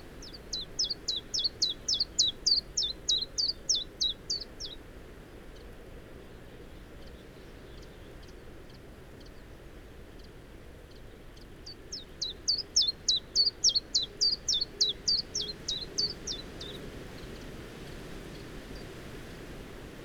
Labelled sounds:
Willow Warbler (Phylloscopus trochilus)